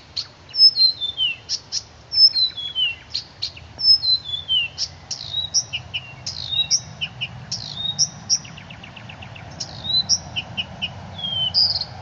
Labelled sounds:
Blyth's Reed Warbler (Acrocephalus dumetorum)
- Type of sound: song